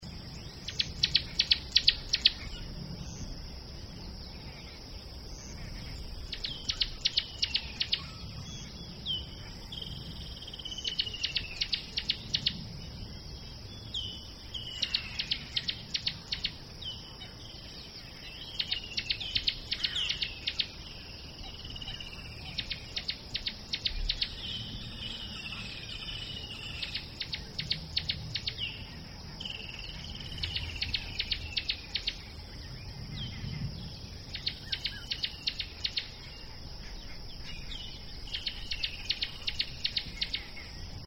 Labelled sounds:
Grey-backed Camaroptera (Camaroptera brevicaudata)
- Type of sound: call
- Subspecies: brevicaudata
- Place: Mapungubwe National Park, South Africa
- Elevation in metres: 899
- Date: 2011-01-19 06:30